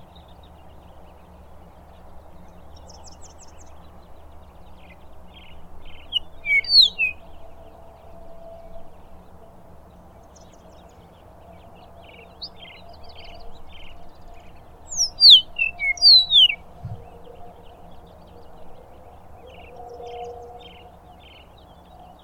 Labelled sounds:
Eastern Meadowlark (Sturnella magna)
- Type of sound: song